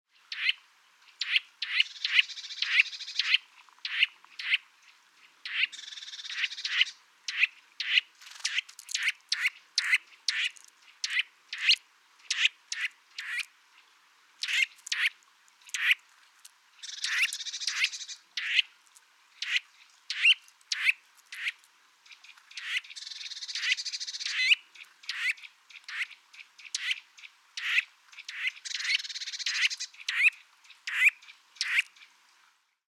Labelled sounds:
Eurasian Nuthatch (Sitta europaea)
- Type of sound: alarm call, call
- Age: adult
- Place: Gmina Dobromierz (near Dobromierz), Powiat świdnicki, Dolnośląskie, Poland
- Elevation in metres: 280
- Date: 2024-01-18 10:00